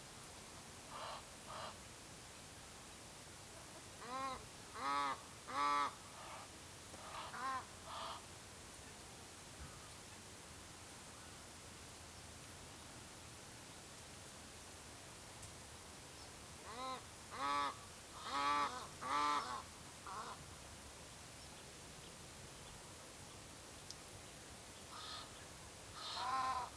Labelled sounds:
Egyptian Goose (Alopochen aegyptiaca)
- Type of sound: call